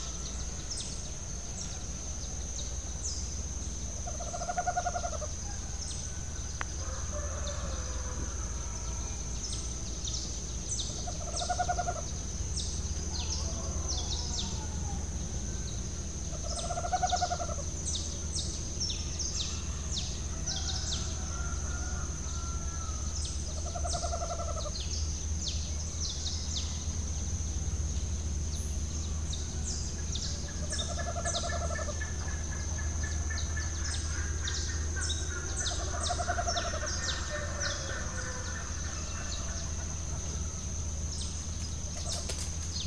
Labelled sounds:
Tropical Screech Owl (Megascops choliba)
- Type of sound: song